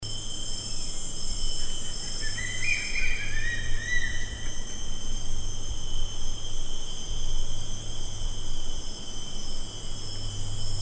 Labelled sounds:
Crested Serpent Eagle (Spilornis cheela)
- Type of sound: duet
- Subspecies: malayensis
- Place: Sungai Menyala Forest Reserve, Negri Sembilan, Malaysia
- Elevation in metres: 30
- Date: 2011-10-24 09:20
- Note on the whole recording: not seen by FL but ID confirmed by another observer